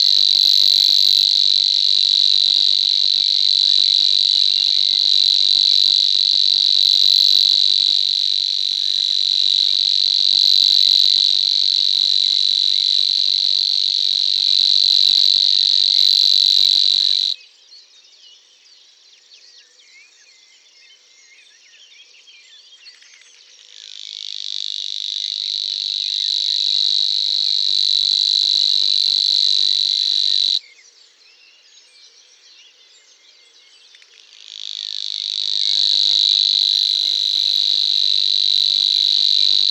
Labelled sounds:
Savi's Warbler (Locustella luscinioides)